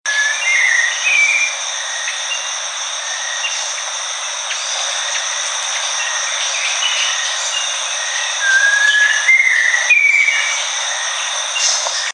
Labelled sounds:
Eastern Bearded Greenbul (Criniger chloronotus)
- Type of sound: song
- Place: Rhoko Forest (Cercopan), Iko Esai, Cross River., Nigeria
- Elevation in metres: 150
- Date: 2015-04-03 13:30
- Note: Same bird as XC241446